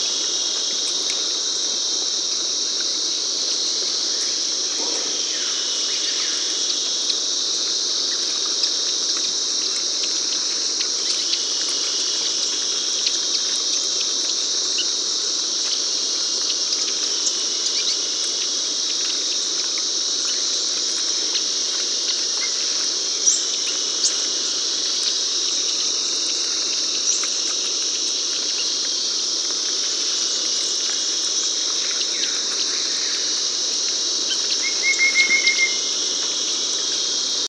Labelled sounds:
Rufous-capped Babbler (Cyanoderma ruficeps)
- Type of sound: song